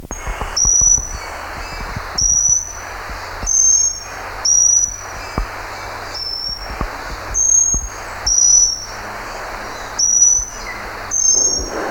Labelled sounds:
Pygmy Cupwing (Pnoepyga pusilla)
- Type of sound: song
- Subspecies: everetti
- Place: Flores, Ruteng, Indonesia
- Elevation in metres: 1350
- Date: 1997-08-13